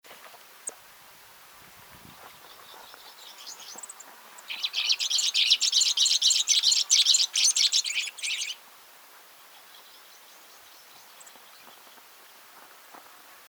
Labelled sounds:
Patagonian Yellow Finch (Sicalis lebruni)
- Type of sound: song
- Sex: male
- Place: Laguna LA4, Meseta Buenos Aires, Santa Cruz, Argentina
- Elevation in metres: 1400
- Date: 2018-01-09 11:00
- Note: Apparently 2 males singing from a small cliff surrounding a lagoon in Patagonian steppe, about 20ft away